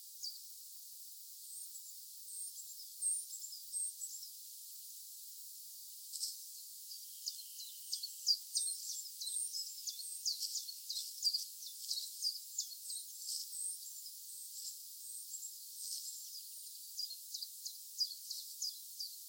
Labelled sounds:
Eurasian Blue Tit (Cyanistes caeruleus)
- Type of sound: call